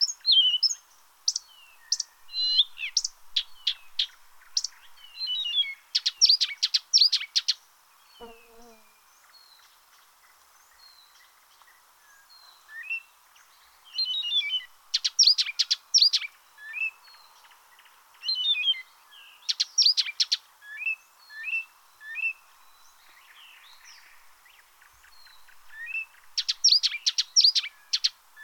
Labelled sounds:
Blyth's Reed Warbler (Acrocephalus dumetorum)